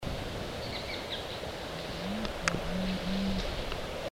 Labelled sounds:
Crestless Curassow (Mitu tomentosum)
- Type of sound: song
- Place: La Pista / Aeropuerto de Araracuara, Solano, Caquetá, Colombia
- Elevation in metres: 240
- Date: 2022-02-20 10:00